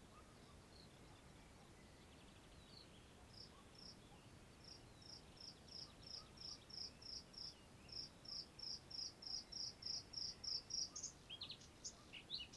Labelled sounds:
Bluethroat (Luscinia svecica)
- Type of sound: song